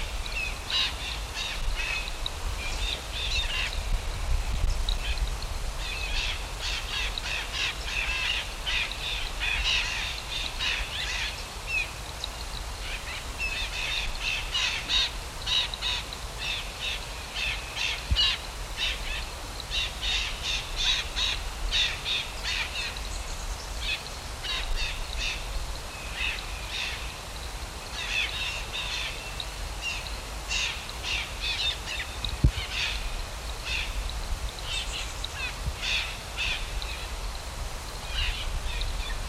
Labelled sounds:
Golden-plumed Parakeet (Leptosittaca branickii)
- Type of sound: call